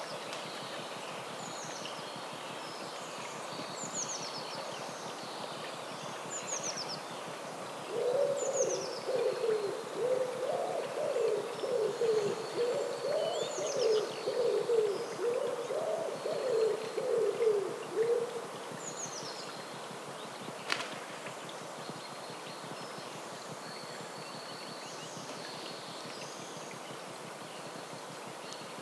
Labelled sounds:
Common Wood Pigeon (Columba palumbus)